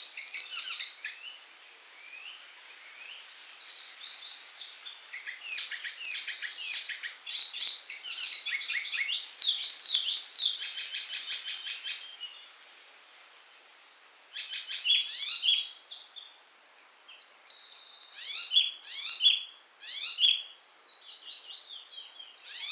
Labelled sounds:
Icterine Warbler (Hippolais icterina)